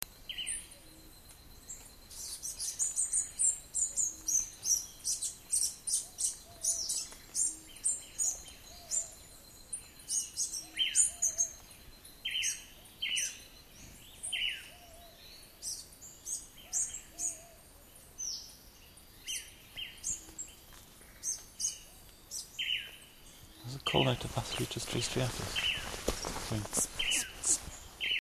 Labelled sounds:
Three-striped Warbler (Basileuterus tristriatus)
- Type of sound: call
- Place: Urpuma, Sandillani, PNN Cotapata, La Paz, Bolivia
- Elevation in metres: 1950